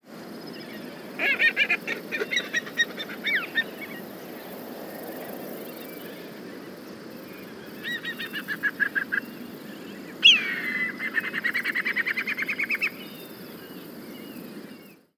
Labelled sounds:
Whistling Kite (Haliastur sphenurus)
- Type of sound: call, song
- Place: Karumba, Carpentaria Shire, Queensland, Australia
- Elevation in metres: 0
- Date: 2022-02-03 08:00